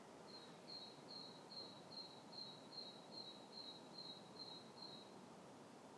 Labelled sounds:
Great Tit (Parus major)
- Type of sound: song
- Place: Fairlea Place, London, United Kingdom
- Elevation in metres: 44
- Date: 2015-05-23 07:40
- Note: Recorded by Lisa Ayson using the ChirpOMatic iPhone app